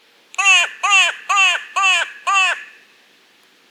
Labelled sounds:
Hooded Crow (Corvus cornix)
- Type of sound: call, Action call
- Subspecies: cornix
- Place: Berlin-Kreuzberg, Mariannenplatz, Germany
- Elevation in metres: 40
- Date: 2023-10-03 08:00